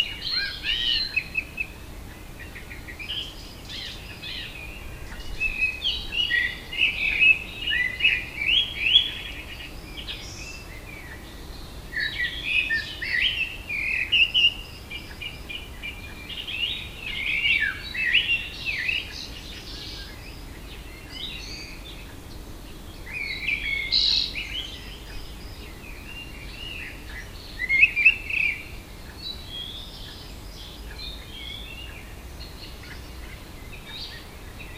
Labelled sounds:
Common Blackbird (Turdus merula)
- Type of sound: song